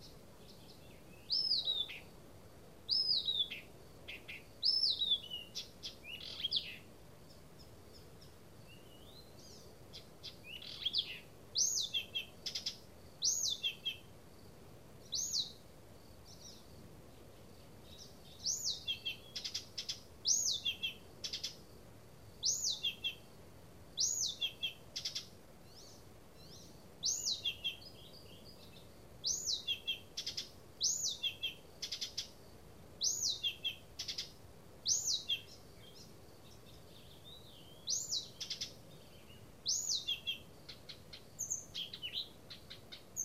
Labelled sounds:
Blyth's Reed Warbler (Acrocephalus dumetorum)
- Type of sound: song